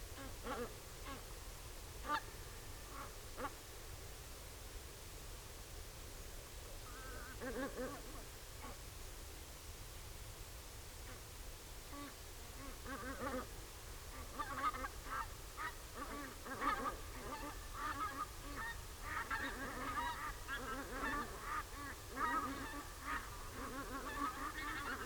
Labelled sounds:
Pink-footed Goose (Anser brachyrhynchus)
- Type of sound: nocturnal flight call